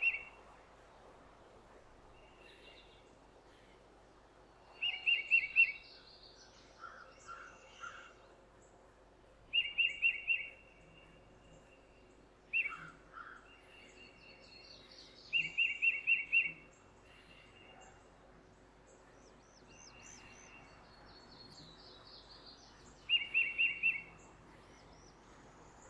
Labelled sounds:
Tufted Titmouse (Baeolophus bicolor)
- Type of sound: call